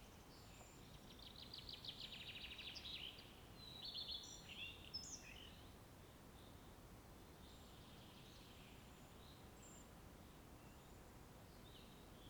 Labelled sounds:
Common Redstart (Phoenicurus phoenicurus)
- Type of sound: song